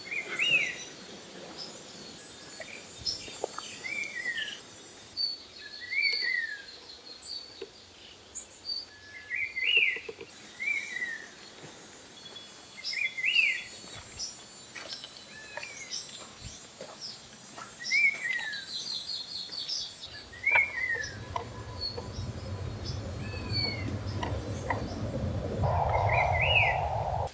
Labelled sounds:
Slate-colored Grosbeak (Saltator grossus)
- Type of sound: song
- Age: adult
- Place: Sinop, Mato Grosso, Estrada Clotilde, Brazil
- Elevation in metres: 380
- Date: 2022-09-21 10:28
- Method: in the hand